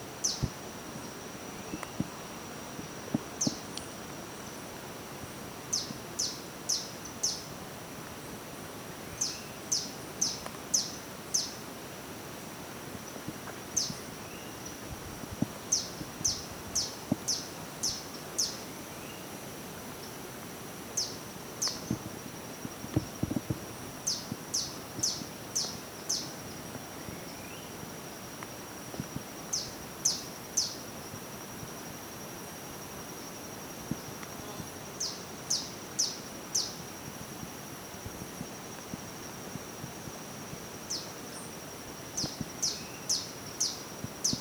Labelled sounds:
Brown Violetear (Colibri delphinae)
- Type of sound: song